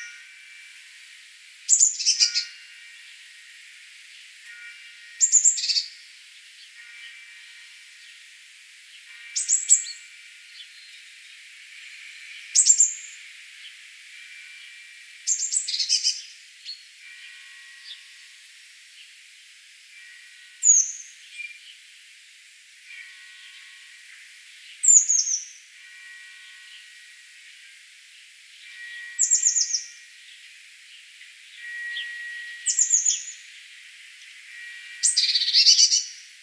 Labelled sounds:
Eurasian Blue Tit (Cyanistes caeruleus)
- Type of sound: call